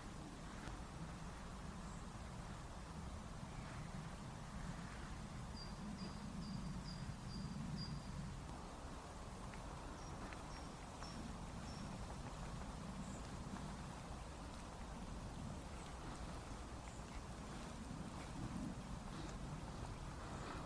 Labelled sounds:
Great Spotted Woodpecker (Dendrocopos major)